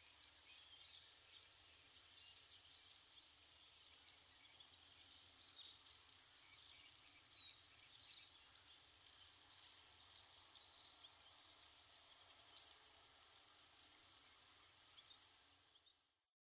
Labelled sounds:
American Bushtit (Psaltriparus minimus)
- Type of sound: call